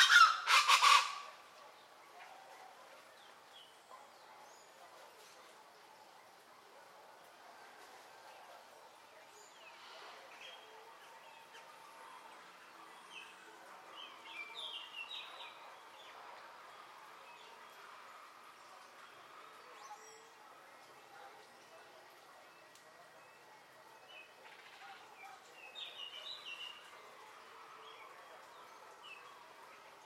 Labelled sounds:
Plain Chachalaca (Ortalis vetula)
- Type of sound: song